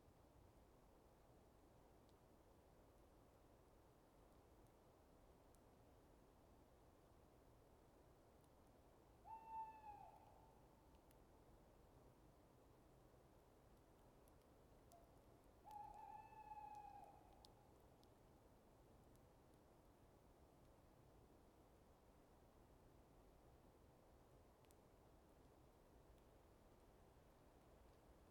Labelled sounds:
Tawny Owl (Strix aluco)
- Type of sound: call